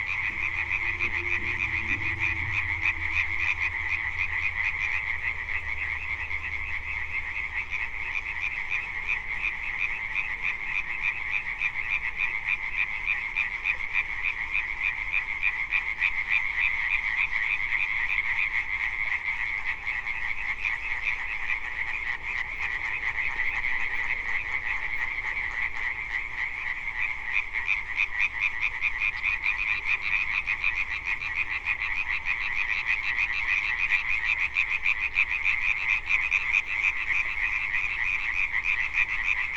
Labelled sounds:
Common Tree Frog (Hyla arborea)
- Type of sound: advertisement call